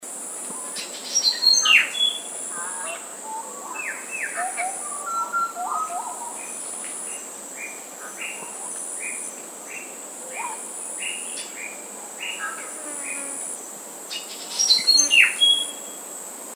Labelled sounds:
White-bellied Thicket Fantail (Rhipidura leucothorax)
- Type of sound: song
- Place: Dablin Creek, Tabubil, Western Province, Papua New Guinea
- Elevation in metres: 840
- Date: 2007-06-17 13:44